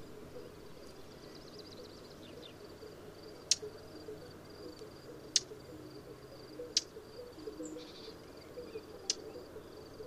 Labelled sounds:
Lesser Whitethroat (Sylvia curruca)